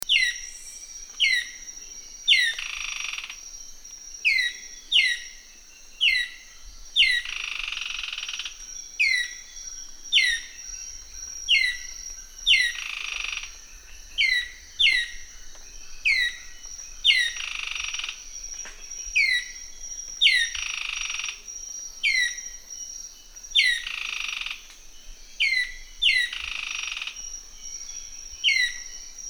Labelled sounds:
Eastern Woodhaunter (Automolus subulatus)
- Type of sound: song
- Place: Porto Velho, Rondônia, Brazil
- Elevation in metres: 120
- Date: 2015-08-08 06:00